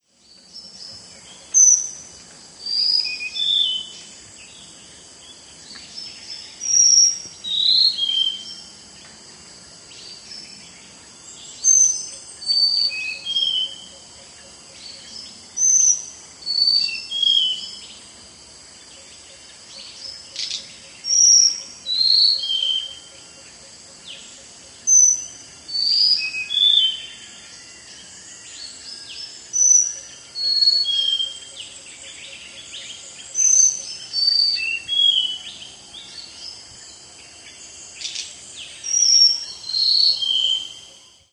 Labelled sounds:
Grey-chested Jungle Flycatcher (Cyornis umbratilis)
- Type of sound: song
- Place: Panti Bird Sanctuary, Johor, Malaysia
- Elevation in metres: 30
- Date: 2019-08-10 07:30